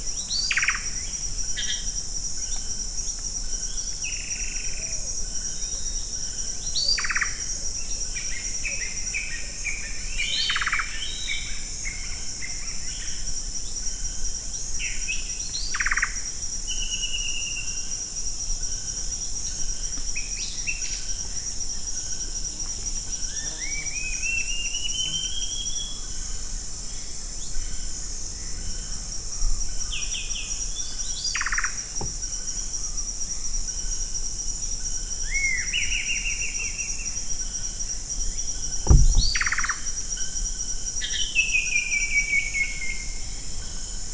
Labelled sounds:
Lawrence's Thrush (Turdus lawrencii)
- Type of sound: song